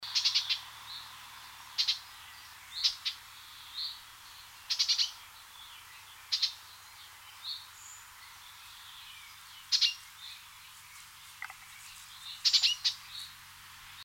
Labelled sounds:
Icterine Warbler (Hippolais icterina)
- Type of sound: call
- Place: Mammendorf See, Oberbayern, Bayern, Germany
- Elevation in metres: 550
- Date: 2017-05-06 16:30